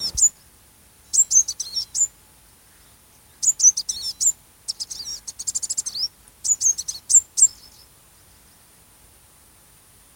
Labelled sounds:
Purple-rumped Sunbird (Leptocoma zeylonica)
- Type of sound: call, song
- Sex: male
- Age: adult
- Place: Chennai, Kanchipuram, Tamil Nadu, India
- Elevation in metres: 0
- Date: 2020-10-10 08:00